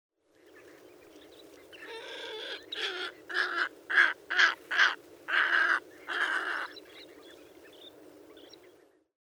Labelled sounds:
Little Blue Heron (Egretta caerulea)
- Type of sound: flight call
- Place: Biolab Road, Canaveral National Seashore, Brevard County, Florida, United States
- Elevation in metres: 0
- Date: 2014-03-31 11:16
- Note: called as about to land